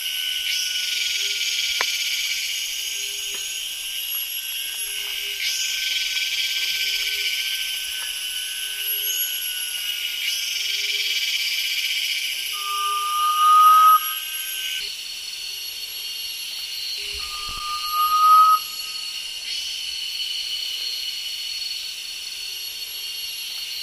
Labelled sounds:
Garnet Pitta (Erythropitta granatina)
- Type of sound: song